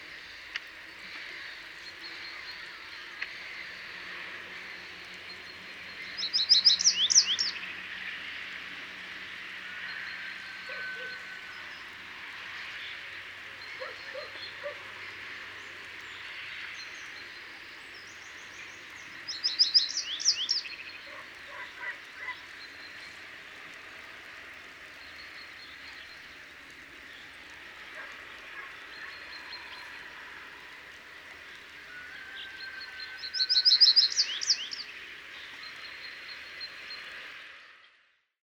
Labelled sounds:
Common Reed Bunting (Emberiza schoeniclus)
- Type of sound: song